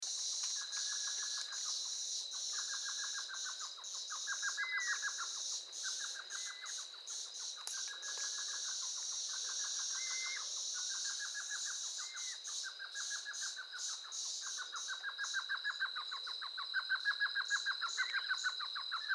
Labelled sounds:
Elf Owl (Micrathene whitneyi)
- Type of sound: begging call, call
- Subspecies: whitneyi
- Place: Cave Creek Canyon, Main Fork, Chiricahua Mountains, Cochise County, Arizona, United States
- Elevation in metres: 1500
- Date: 2022-06-15 19:49